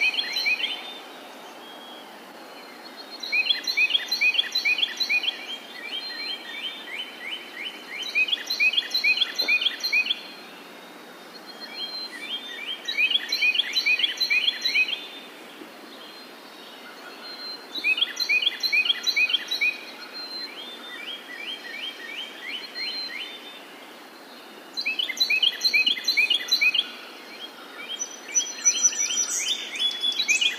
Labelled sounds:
Carolina Wren (Thryothorus ludovicianus)